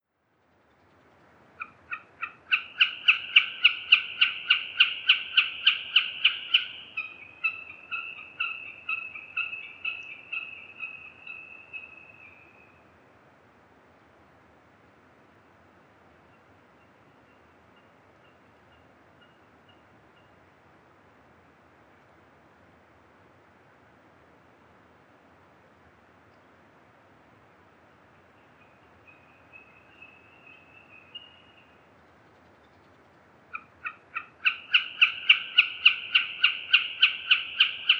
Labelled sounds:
Common Snipe (Gallinago gallinago)
- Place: Krokbäck, Umeå Municipality, Västerbottens län, Sweden
- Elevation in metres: 110
- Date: 2018-05-18 04:00